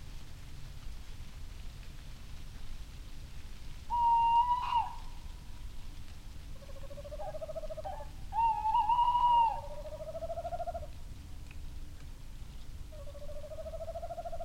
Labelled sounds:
Tawny Owl (Strix aluco)
- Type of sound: call